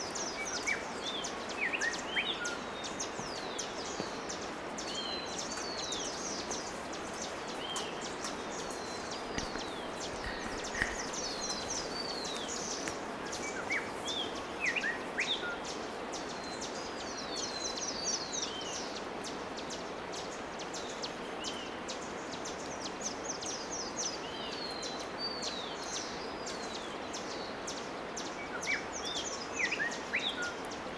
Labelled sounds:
Whiskered Wren (Pheugopedius mystacalis)
- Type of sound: song
- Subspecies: amaurogaster
- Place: El Calvario, Meta, Colombia
- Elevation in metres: 2200
- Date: 2017-09-29 05:32